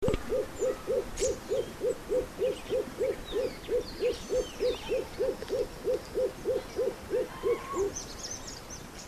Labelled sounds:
Speckled Pigeon (Columba guinea)
- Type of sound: call, song
- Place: American Campsite, Langano, Ethiopia
- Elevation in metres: 1666
- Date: 2010-02-27